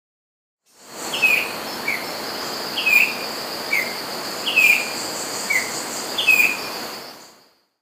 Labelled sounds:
Red-crowned Ant Tanager (Habia rubica)
- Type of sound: song
- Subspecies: rubica
- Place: Guarau, Peruibe, Sao Paulo, Brazil
- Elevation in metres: 120
- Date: 2021-09-12 07:04